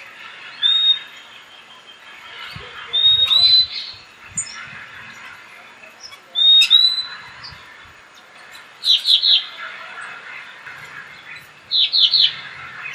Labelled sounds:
Purple-throated Euphonia (Euphonia chlorotica)